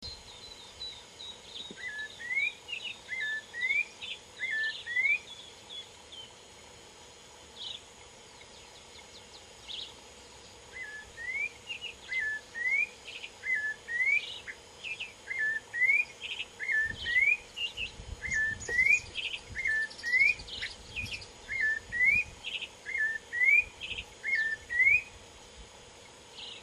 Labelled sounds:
Rufous-bellied Thrush (Turdus rufiventris)
- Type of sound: song
- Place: Campanero, near Minas, Lavalleja, Uruguay
- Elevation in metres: 00
- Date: 2006-10-21 10:00